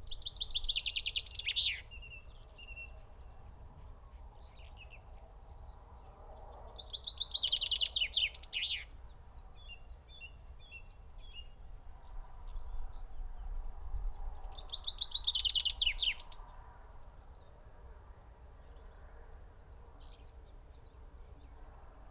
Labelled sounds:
Common Chaffinch (Fringilla coelebs)
- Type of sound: song